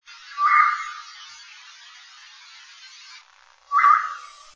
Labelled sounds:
Black-capped Tinamou (Crypturellus atrocapillus)
- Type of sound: call
- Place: Camp Site Sepriato2, Cusco, coordinates-11.49, -72.47, Peru
- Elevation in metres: 400
- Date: 2007-07-18 07:00
- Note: Two calls identified as of this tinamou